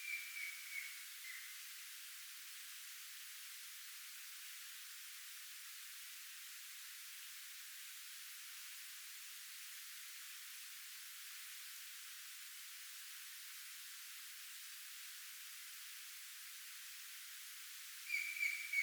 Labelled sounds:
Grey-headed Woodpecker (Picus canus)
- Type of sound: call